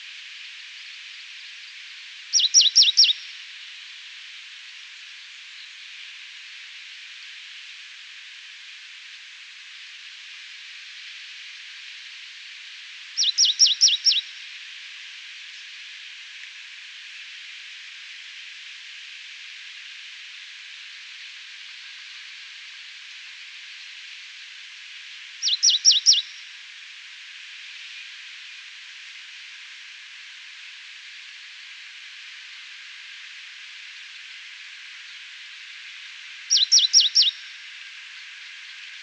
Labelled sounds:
Dusky Warbler (Phylloscopus fuscatus)
- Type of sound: song